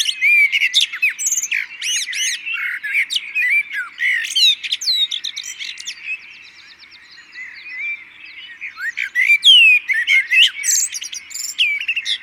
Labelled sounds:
Common Blackbird (Turdus merula)
- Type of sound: song